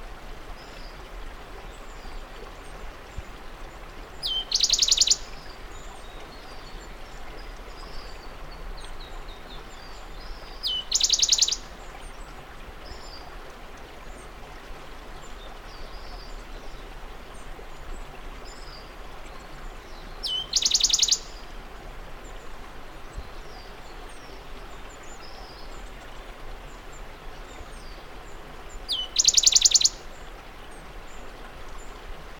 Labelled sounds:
Cinnamon Bracken Warbler (Bradypterus cinnamomeus)
- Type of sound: song